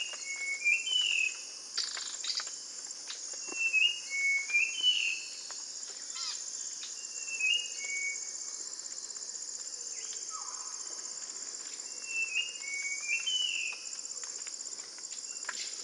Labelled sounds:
Rusty Mouse-warbler (Origma murina)
- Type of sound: song